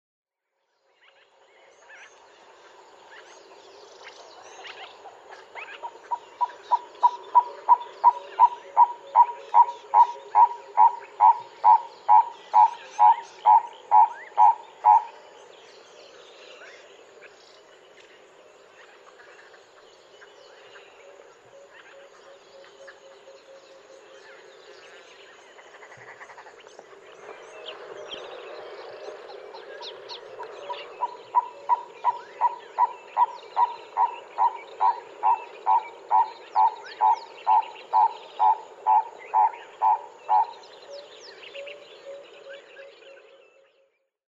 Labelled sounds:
Purple-crested Turaco (Gallirex porphyreolophus)
- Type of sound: song
- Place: Cheetah Inn area, Hoedspruit, Limpopo, South Africa
- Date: 2013-02-12 07:00